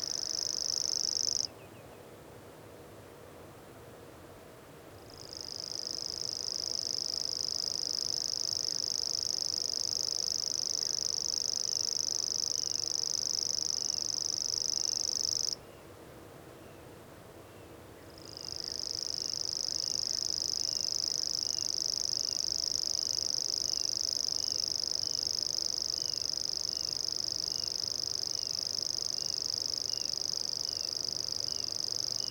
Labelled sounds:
Common Grasshopper Warbler (Locustella naevia)
- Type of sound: song